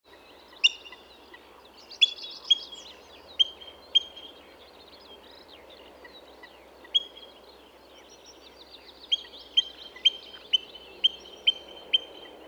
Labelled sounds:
Little Grebe (Tachybaptus ruficollis)
- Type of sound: call
- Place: Krogstorpsdammen, Mölltorp, Västergötland, Sweden
- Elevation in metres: 100
- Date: 2011-04-25 05:49